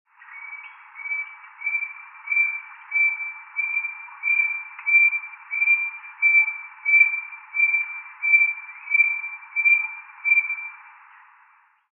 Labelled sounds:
Stripe-breasted Wren (Cantorchilus thoracicus)
- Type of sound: call
- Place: Omar Torrijos N.P., El Cope, Cocle province, Panama
- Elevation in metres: 1000
- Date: 2005-05-01